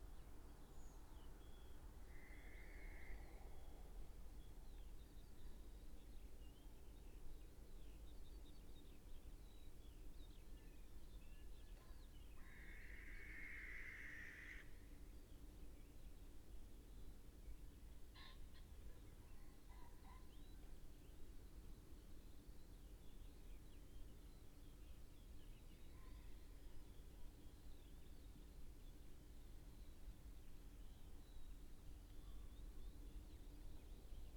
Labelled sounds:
Western Barn Owl (Tyto alba)
- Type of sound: call
- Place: Ryedale District (near Helperthorpe), North Yorkshire, England, United Kingdom
- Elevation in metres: 70
- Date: 2017-04-01 05:25
- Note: Barn owl territorial call ... not filtered ... parabolic ... recorded close to little owl nest ... background noise